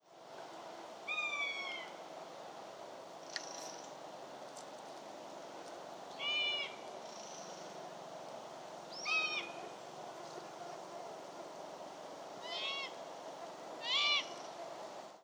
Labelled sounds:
Rough-legged Buzzard (Buteo lagopus)
- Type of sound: alarm call
- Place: Bjurholm, Bjurholm Municipality, Västerbottens län, Sweden
- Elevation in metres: 160
- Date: 2019-06-16 19:00